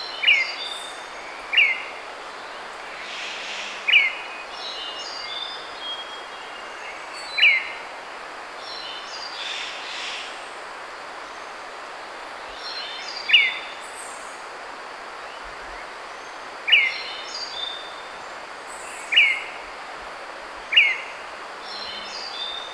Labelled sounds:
Grey-breasted Wood Wren (Henicorhina leucophrys)